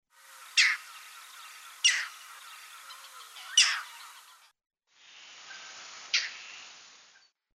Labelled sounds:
Striated Heron (Butorides striata)
- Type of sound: call
- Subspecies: striata
- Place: Finca El Emporio (represa), Villa de Leyva, Boyaca, Colombia
- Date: 2002-05-28